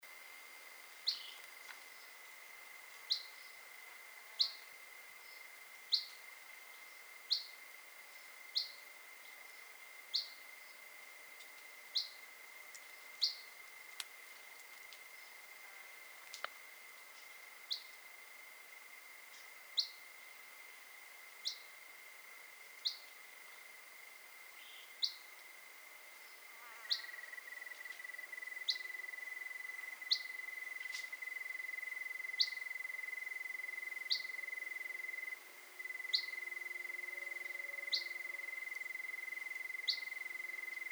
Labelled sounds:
American Dusky Flycatcher (Empidonax oberholseri)
- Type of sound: call
- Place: San Bernardino National Wildlife Refuge, Cochise County, Arizona, United States
- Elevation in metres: 1100
- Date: 2012-10-31 08:54
- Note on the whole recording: probably a winterer, giving calls and two burry song phrases; first recording of this individual